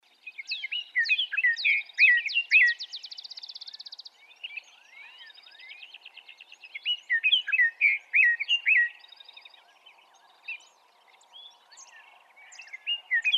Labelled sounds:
Scott's Oriole (Icterus parisorum)
- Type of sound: dawn song
- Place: State Line Road, Hidalgo County, New Mexico, United States
- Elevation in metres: 1200
- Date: 2015-05-27 04:51
- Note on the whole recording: 3rd recording of this bird on this date (and perhaps an individual recorded on other dates); interval shortened at 1:55; yucca-short mesquite grassy scrub